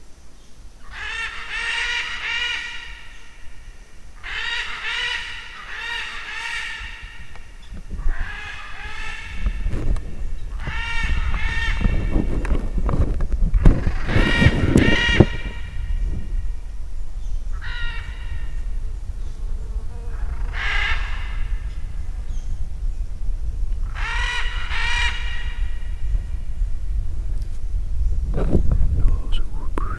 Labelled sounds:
Military Macaw (Ara militaris)
- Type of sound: alarm call